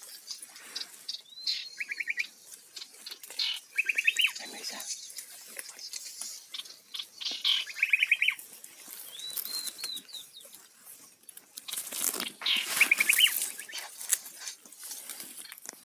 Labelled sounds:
Marsh Babbler (Pellorneum palustre)
- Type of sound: call